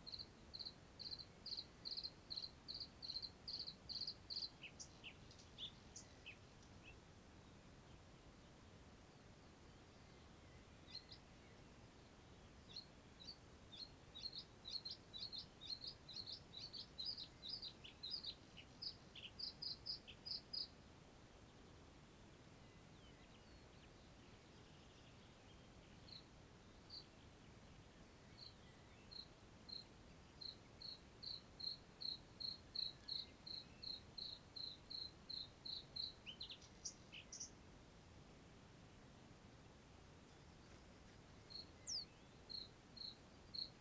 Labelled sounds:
Bluethroat (Luscinia svecica)
- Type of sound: song